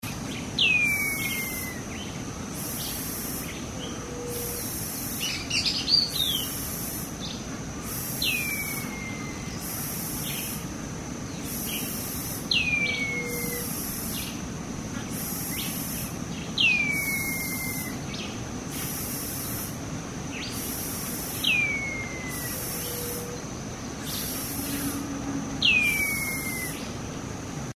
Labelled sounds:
Flammulated Flycatcher (Ramphotrigon flammulatum)
- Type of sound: song
- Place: Puerta de Caleras, Tecomán Municipality, Colima, Mexico
- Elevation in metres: 420
- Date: 2021-06-29 15:26
- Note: selva baja